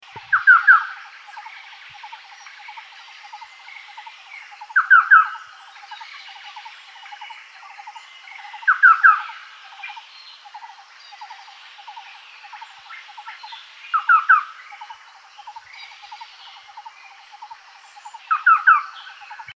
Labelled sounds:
Orange-breasted Trogon (Harpactes oreskios)
- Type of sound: song
- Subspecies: stellae
- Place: Cát Tiên National Park, Vietnam
- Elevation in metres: 140
- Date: 2010-03-06